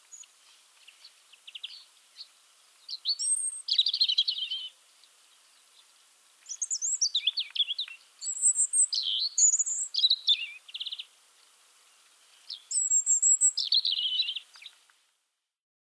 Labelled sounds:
European Robin (Erithacus rubecula)
- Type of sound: song